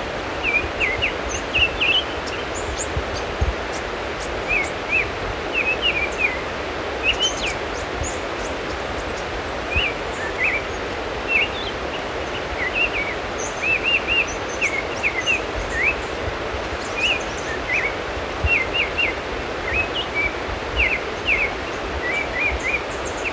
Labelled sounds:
Chestnut-bellied Thrush (Turdus fulviventris)
- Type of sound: song